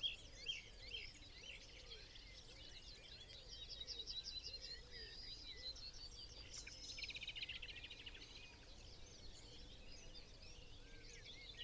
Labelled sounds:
Yellowhammer (Emberiza citrinella)